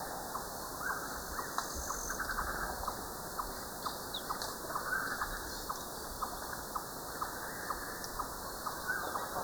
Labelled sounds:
Green Barbet (Stactolaema olivacea)
- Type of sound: call
- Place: Suni camp, Chita Forest, southern Udzungwa Scarp, Tanzania
- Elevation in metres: 1502
- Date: 2019-07-08 16:41